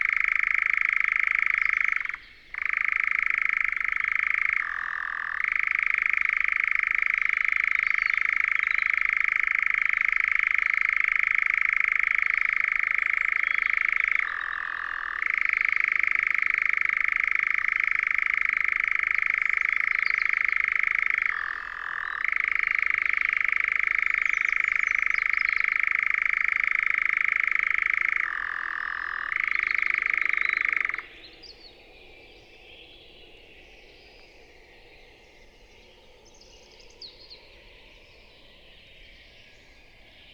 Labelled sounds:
European Nightjar (Caprimulgus europaeus)
- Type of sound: song